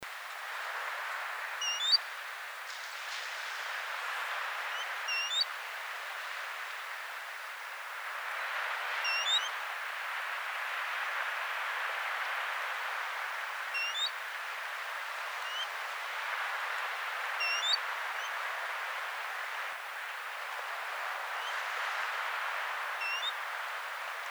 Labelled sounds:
Great Stone-curlew (Esacus recurvirostris)
- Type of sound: call
- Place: Modhva Beach, Gujarat, India
- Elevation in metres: 0
- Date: 2015-01-20 10:32